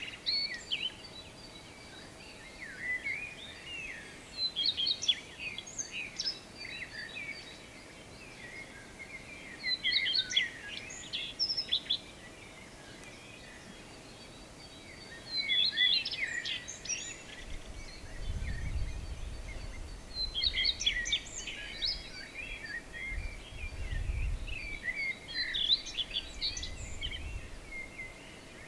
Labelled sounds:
Common Redstart (Phoenicurus phoenicurus)
- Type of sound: song